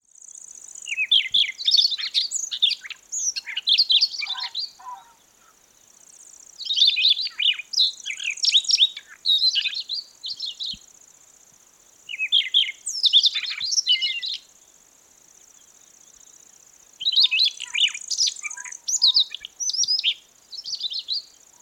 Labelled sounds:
Siberian Rubythroat (Calliope calliope)
- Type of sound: song
- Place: Muraviovka Park, Russian Federation
- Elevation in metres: 120
- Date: 2016-05-22 08:30